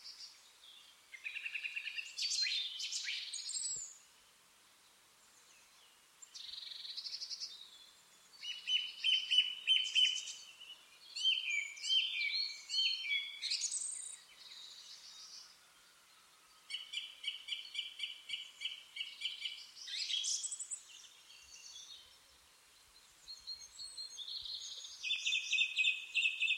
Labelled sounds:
Song Thrush (Turdus philomelos)
- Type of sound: song